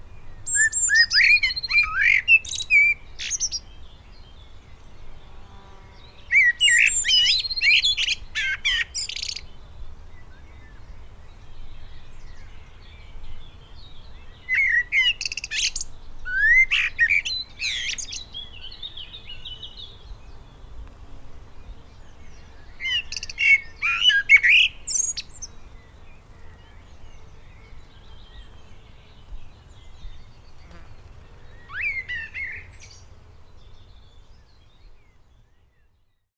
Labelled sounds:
Common Blackbird (Turdus merula)
- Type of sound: song